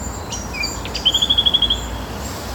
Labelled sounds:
Brown Honeyeater (Lichmera indistincta)
- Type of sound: song
- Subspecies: ocularis
- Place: Nudgee Beach, Brisbane City, Queensland, Australia
- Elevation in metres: 0
- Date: 2020-06-16 10:35
- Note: this quick trill is common among birds at Kedron, but not heard in Aspley